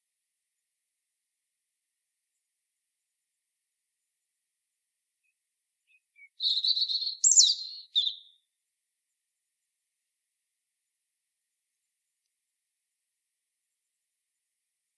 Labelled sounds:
European Robin (Erithacus rubecula)
- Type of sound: song